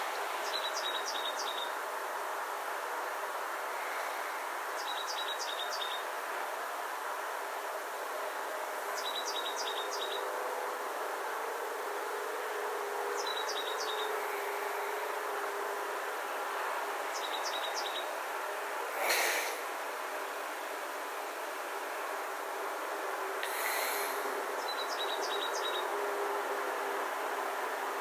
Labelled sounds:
Oak Titmouse (Baeolophus inornatus)
- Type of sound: song
- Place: San Francisco Peninsula (near San Mateo), San Mateo County, California, United States
- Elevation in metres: 110
- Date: 2020-02-25 07:00
- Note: Amplified audio with high-pass filter applied at 400Hz. There is some human snoring in the background. The habitat is oak, pine trees, and a small creek that runs nearby